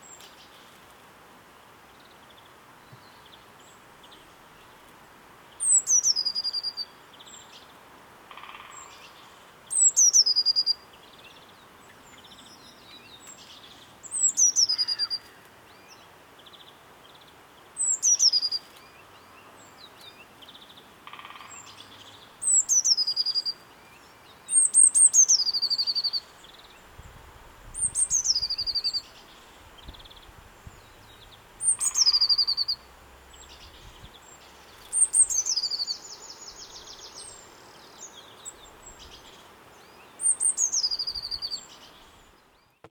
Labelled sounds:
Eurasian Blue Tit (Cyanistes caeruleus)
- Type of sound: Song